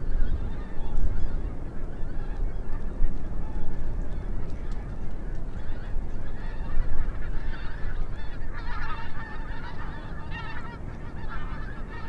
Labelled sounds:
Pink-footed Goose (Anser brachyrhynchus)